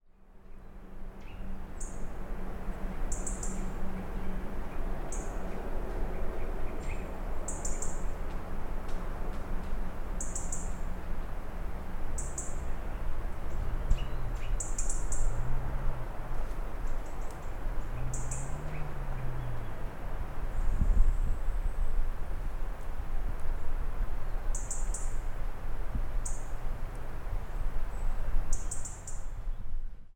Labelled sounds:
European Robin (Erithacus rubecula)
- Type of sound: call
- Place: Tebessum, Lerik, Ardabil, Azerbaijan
- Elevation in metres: 280
- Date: 2022-10-19 14:00